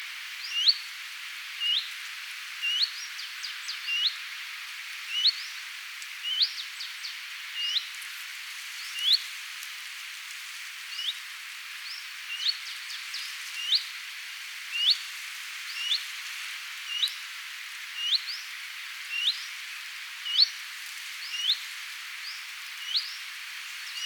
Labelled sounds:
Willow Warbler (Phylloscopus trochilus)
- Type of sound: call, song
- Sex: male
- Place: Wallnau Waterfowl Reserve - Fehmarn, Schleswig-Holstein, Germany
- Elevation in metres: 0
- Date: 2017-04-21 07:00
- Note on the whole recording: typical two-syllabic call "hu-it", bird later also bursting into song